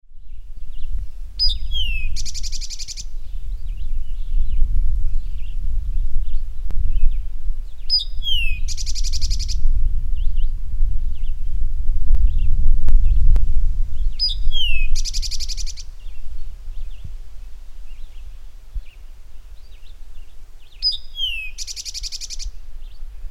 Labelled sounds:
Eastern Towhee (Pipilo erythrophthalmus)
- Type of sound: Song
- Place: Vixen Lake, Kawartha Highlands, Ontario, Canada
- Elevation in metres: 280
- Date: 2011-07-13 6:05